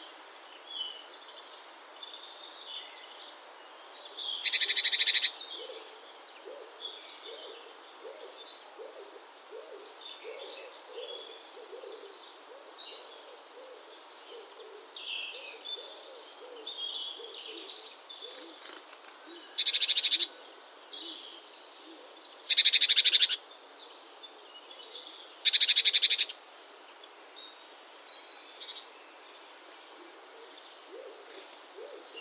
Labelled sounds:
Great Tit (Parus major)
- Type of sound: call